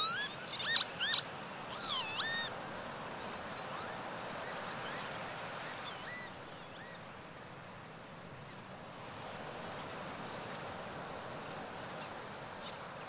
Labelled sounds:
Northern Lapwing (Vanellus vanellus)
- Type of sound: nocturnal flight call